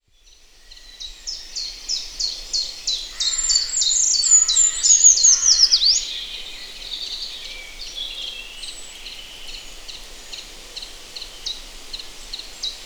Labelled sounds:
Eurasian Treecreeper (Certhia familiaris)
- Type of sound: song
- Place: Northaw, Herts, United Kingdom
- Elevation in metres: 120
- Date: 2023-06-06 05:10